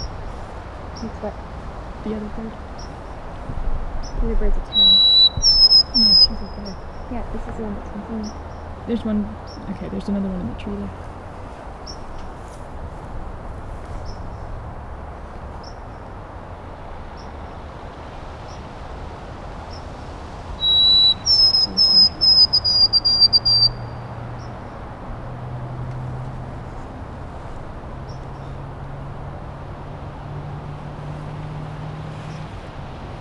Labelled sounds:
White-throated Sparrow (Zonotrichia albicollis)
- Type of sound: song